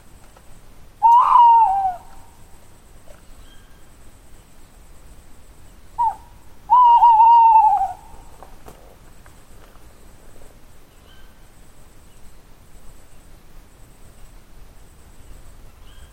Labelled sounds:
Tawny Owl (Strix aluco)
- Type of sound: song